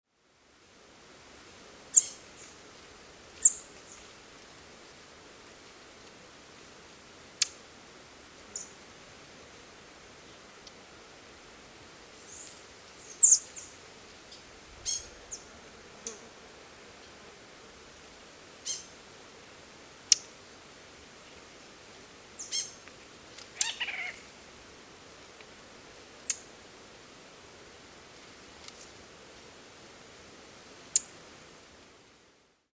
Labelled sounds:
Yellow-backed Tanager (Hemithraupis flavicollis)
- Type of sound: call
- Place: Tinguá, Nova Iguaçu, Rio de Janeiro, Brazil
- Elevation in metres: 350
- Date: 2020-08-11 11:21
- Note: Forrageando em bando misto